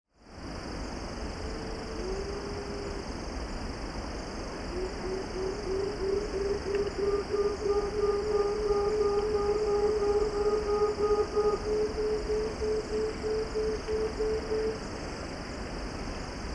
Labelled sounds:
Stephan's Emerald Dove (Chalcophaps stephani)
- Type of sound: call, song
- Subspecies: stephani
- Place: Kota Waisai, Kabupaten Raja Ampat, Papua Barat, Indonesia
- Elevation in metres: 30
- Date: 2019-08-19 07:30